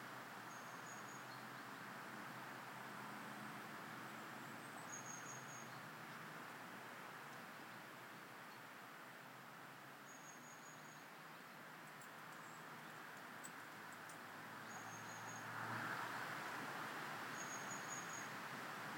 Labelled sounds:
Long-tailed Tit (Aegithalos caudatus)
- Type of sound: call
- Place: Bobingen / Schwettinger -in Bayern, Germany
- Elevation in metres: 516
- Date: 2019-09-29